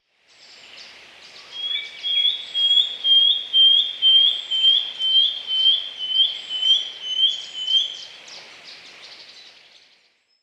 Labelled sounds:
Shining Bronze Cuckoo (Chrysococcyx lucidus)
- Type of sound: song
- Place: South Bruny, Tasmania, Australia
- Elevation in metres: 0
- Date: 2014-11-20 07:30